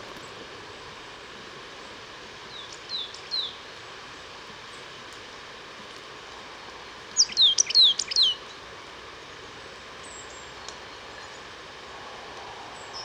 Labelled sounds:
Marsh Tit (Poecile palustris)
- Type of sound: song
- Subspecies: dresseri
- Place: Newcastleton, Scottish Borders, Scotland, United Kingdom
- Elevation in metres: 100
- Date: 2024-03-04 10:00